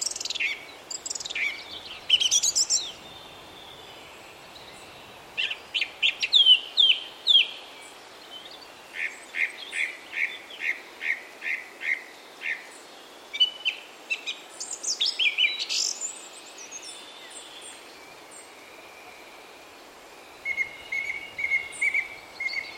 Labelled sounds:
Song Thrush (Turdus philomelos)
- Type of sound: song